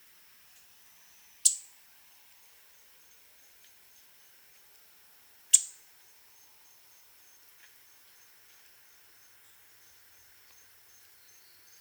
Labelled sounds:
Black-and-white Warbler (Mniotilta varia)
- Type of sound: call